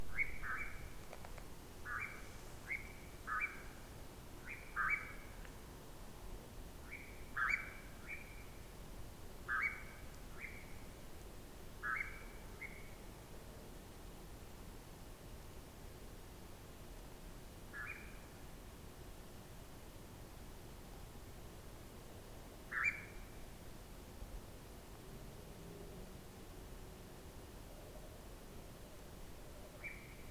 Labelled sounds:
European Nightjar (Caprimulgus europaeus)
- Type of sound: call, flight call, song
- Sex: male
- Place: Gmina Goniądz (near Olszowa Droga), moniecki, podlaskie, Poland
- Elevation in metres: 120
- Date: 2017-05-12 20:30